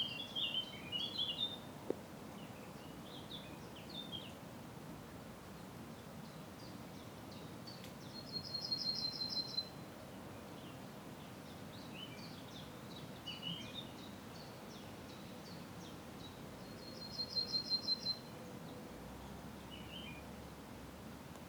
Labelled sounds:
Yellowhammer (Emberiza citrinella)
- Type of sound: song